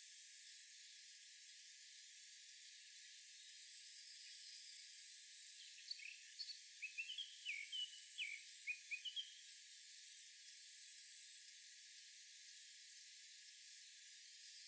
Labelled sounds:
Eurasian Blackcap (Sylvia atricapilla)
- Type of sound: song